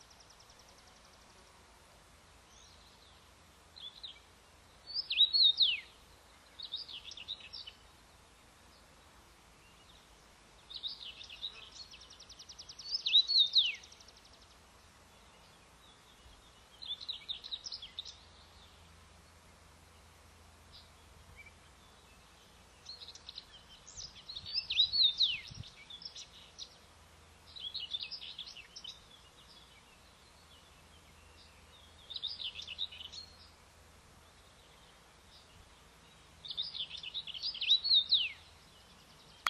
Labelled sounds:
Common Rosefinch (Carpodacus erythrinus)
- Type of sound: song